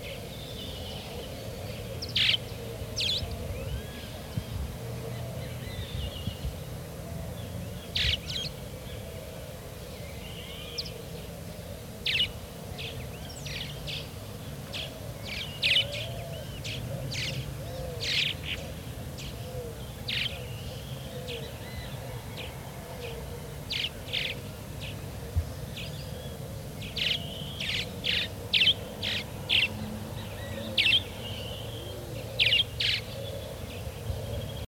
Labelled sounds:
Southern Martin (Progne elegans)
- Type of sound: call